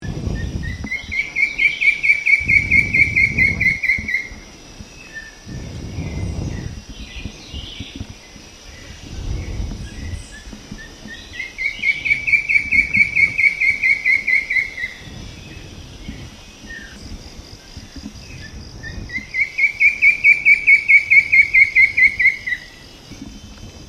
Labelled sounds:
Cocoa Woodcreeper (Xiphorhynchus susurrans)
- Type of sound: call
- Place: Altos del Maria, Panama
- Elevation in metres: 800
- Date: 2006-05-08 12:00